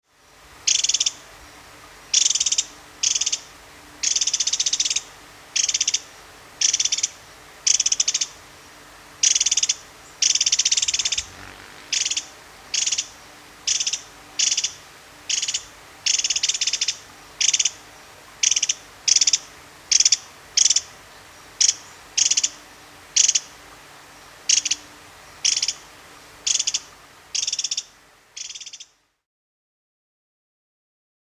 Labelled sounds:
Slaty-bellied Tesia (Tesia olivea)
- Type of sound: call
- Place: Doi Inthanon, Thailand
- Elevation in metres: 3000